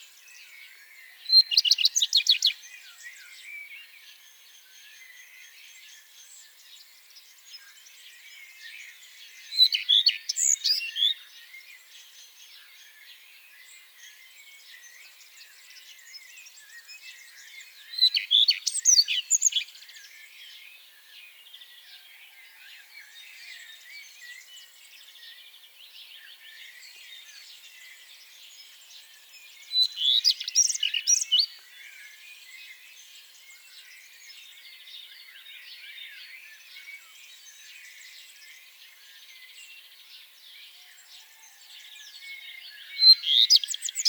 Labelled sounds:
Common Redstart (Phoenicurus phoenicurus)
- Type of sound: song